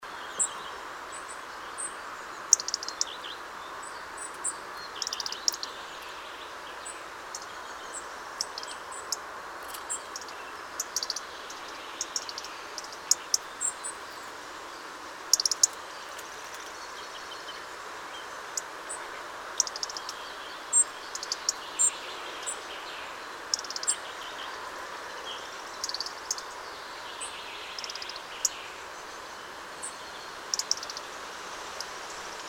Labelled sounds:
European Robin (Erithacus rubecula)
- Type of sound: alarm call, begging call
- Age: nestling
- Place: Rez. Jabłona, Poland
- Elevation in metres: 90
- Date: 2011-07-09 18:00
- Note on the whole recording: Begging with fledglings fed by adult birds (2,5s and after allarm call on human)